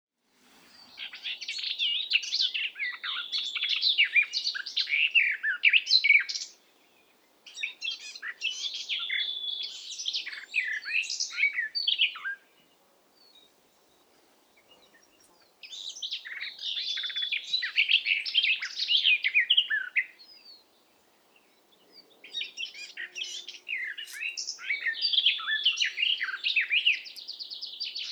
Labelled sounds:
Garden Warbler (Sylvia borin)
- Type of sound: song
- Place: Høsbjør, Ringsaker, County of Hedmark, Norway
- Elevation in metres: 150
- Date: 2017-06-22 12:10